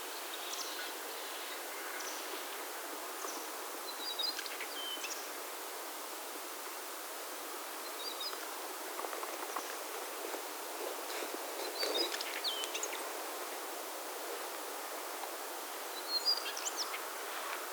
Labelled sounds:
Daurian Redstart (Phoenicurus auroreus)
- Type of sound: song